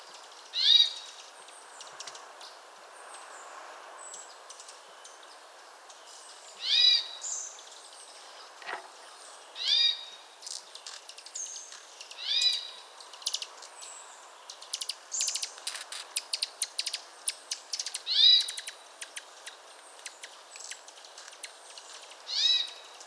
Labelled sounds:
Russet Nightingale-Thrush (Catharus occidentalis)
- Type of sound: call
- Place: Oax, Mex, arroyo Guacamayas, Mexico
- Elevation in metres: 2700
- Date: 2021-06-22 10:30